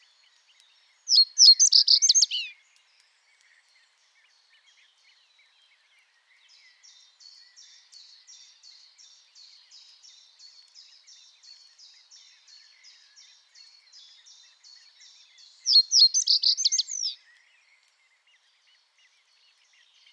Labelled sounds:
Common Reed Bunting (Emberiza schoeniclus)
- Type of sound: song
- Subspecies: schoeniclus
- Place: Les Bréviaires, Yvelines, Île-de-France, France
- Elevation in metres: 170
- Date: 2019-03-30 07:00